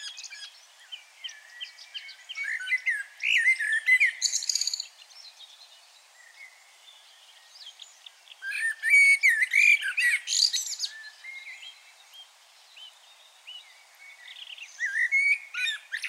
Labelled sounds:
Common Blackbird (Turdus merula)
- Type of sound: song